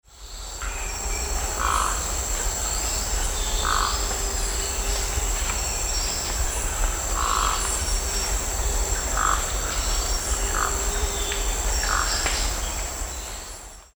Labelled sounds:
Choco Toucan (Ramphastos brevis)
- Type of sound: call
- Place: Esmeraldas: Playa de Oro, village and vicinity, Río Santiago, Ecuador
- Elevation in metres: 120
- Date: 1997-11-21